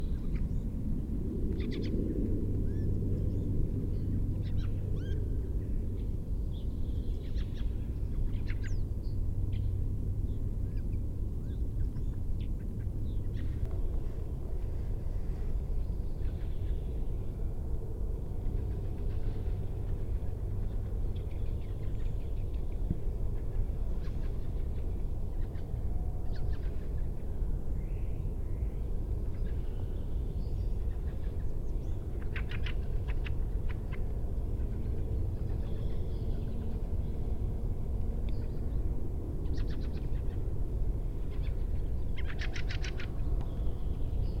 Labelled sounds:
Fieldfare (Turdus pilaris)
- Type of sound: call
- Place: Arrondissement Leuven (near Bertem), Vlaams-Brabant, Vlaams Gewest, Belgium
- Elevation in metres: 50
- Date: 2023-03-02 10:00